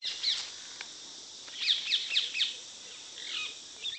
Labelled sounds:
Rose-ringed Parakeet (Psittacula krameri)
- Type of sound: call, flight call
- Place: Mumbai, Mumbai Suburban, Maharashtra, India
- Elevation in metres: 180
- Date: 2016-03-26 09:30